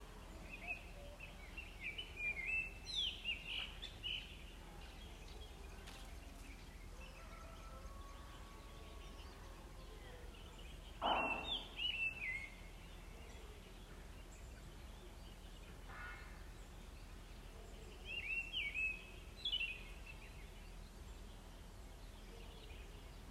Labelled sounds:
Grey-winged Blackbird (Turdus boulboul)
- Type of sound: imitation, song
- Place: Shaxi Ancient Town, Dali, Yunnan, China
- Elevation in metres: 2100
- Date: 2022-04-24 8:36